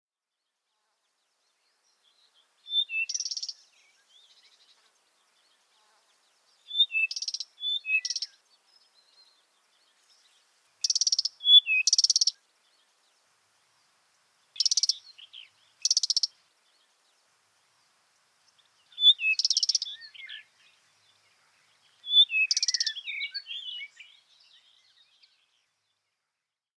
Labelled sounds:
Blyth's Reed Warbler (Acrocephalus dumetorum)
- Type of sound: alarm call, call
- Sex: male
- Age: adult
- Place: Waaluiterwaard, Ewijk, Netherlands
- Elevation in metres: 10
- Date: 2023-06-24 08:36